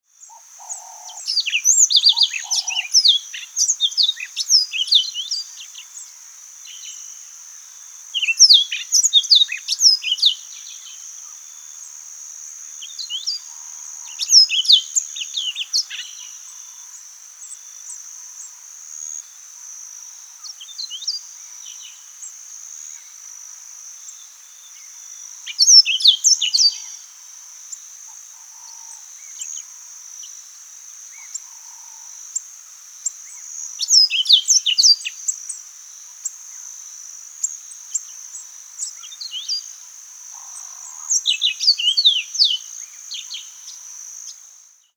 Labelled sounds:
Yellow-fronted Canary (Crithagra mozambica)
- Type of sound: song
- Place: Kasanka National Park, Zambia
- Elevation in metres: 1200
- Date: 2020-04-06